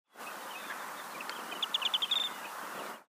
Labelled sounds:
Greater Sand Plover (Charadrius leschenaultii)
- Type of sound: Call
- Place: Barr al Hikman, Oman
- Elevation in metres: 0
- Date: 2012-11-17 16:00